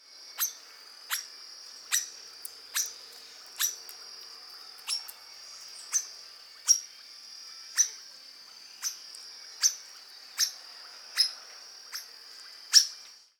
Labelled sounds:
Common Smoky Honeyeater (Melipotes fumigatus)
- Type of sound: call
- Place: near Kumul Lodge, Enga province, Papua New Guinea
- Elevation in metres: 2400
- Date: 2012-07-24 08:00